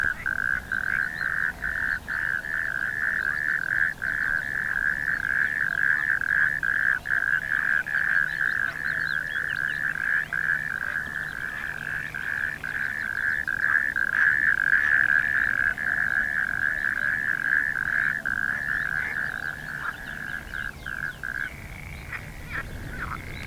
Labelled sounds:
Natterjack Toad (Epidalea calamita)
- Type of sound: advertisement call
- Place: Arrondissement Antwerpen (near Kalmthout), Antwerp, Flanders, Belgium
- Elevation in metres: 20
- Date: 2021-04-18 09:00